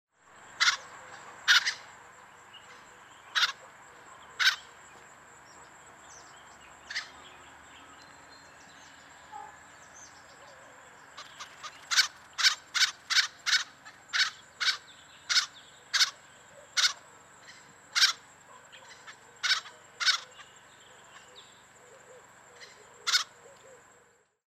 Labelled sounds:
White-rumped Babbler (Turdoides leucopygia)
- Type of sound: call
- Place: Gibe gorge area, Ethiopia
- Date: 2015-12-19 16:00